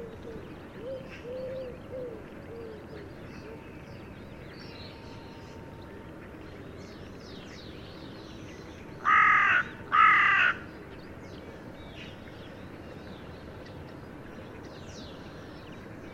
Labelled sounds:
Carrion Crow (Corvus corone)
- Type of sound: call